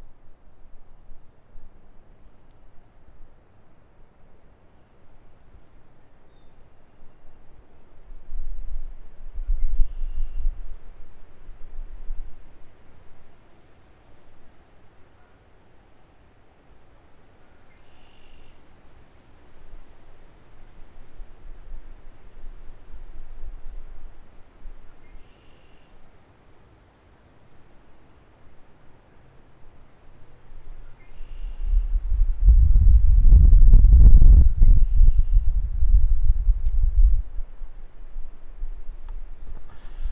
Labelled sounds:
Black-and-white Warbler (Mniotilta varia)
- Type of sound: song